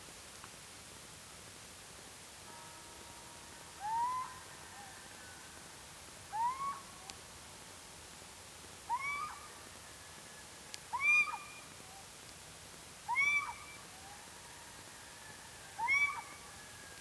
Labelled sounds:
Little Owl (Athene noctua)
- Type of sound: call, flight call
- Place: Faumont, Nord, Hauts-de-France, France
- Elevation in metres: 40
- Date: 2020-03-19 21:30